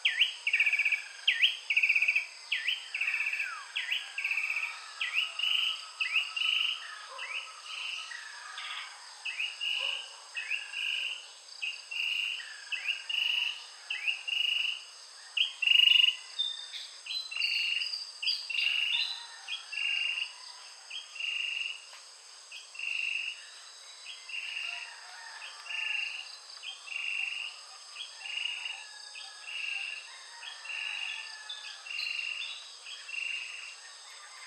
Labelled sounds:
Grey-backed Tailorbird (Orthotomus derbianus)
- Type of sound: song
- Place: Quezon City, Metro Manila, Metro Manila, Philippines
- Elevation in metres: 60
- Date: 2017-06-06 07:00